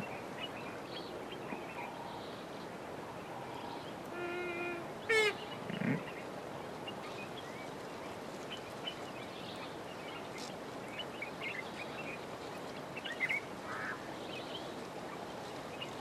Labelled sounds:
African Swamphen (Porphyrio madagascariensis)
- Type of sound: call